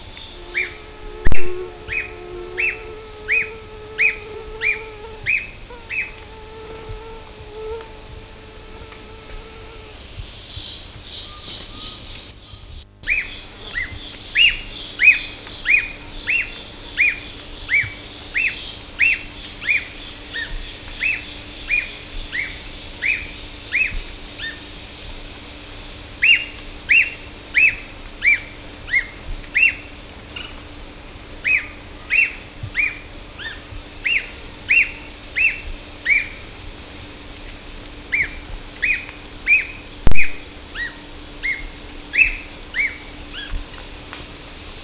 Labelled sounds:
Olivaceous Woodcreeper (Sittasomus griseicapillus)
- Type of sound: call
- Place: Noel Kempff Mercado National Park, Flor de Oro, Bolivia
- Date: 2002-12-05 10:30
- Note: Perch height 3 m. Distance to mike: 10 m. series of calls before and then after playback of these calls. Habitat: Evergreen lowland forest, Seasonally flooded forest. Ref: NKM13A313